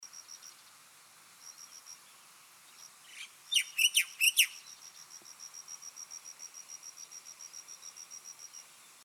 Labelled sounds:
Crested Myna (Acridotheres cristatellus)
- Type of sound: song
- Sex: male
- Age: adult
- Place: Maipo, Hong Kong, China
- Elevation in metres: 0
- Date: 2017-06-20 13:52